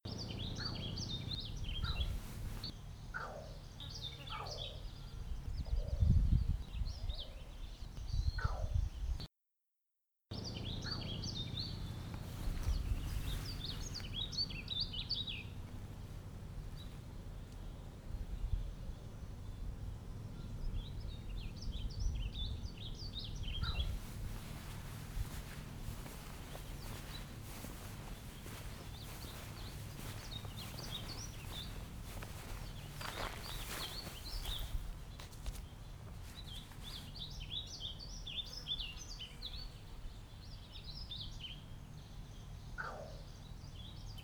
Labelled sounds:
Green Heron (Butorides virescens)
- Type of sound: song
- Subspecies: anthonyi
- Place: Arcata, Humboldt County, California, United States
- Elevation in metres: 30
- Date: 2015-05-19 09:10